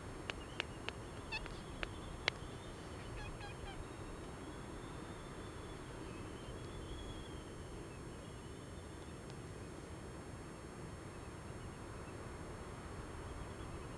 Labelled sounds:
Laysan Albatross (Phoebastria immutabilis)
- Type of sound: call